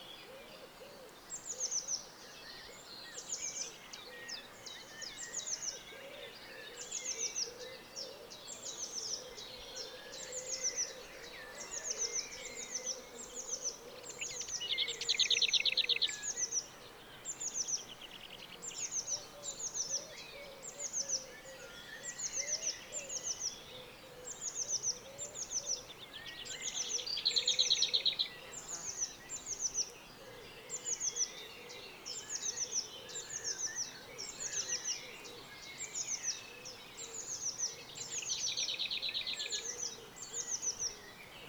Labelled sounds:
Lesser Whitethroat (Curruca curruca)
- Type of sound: song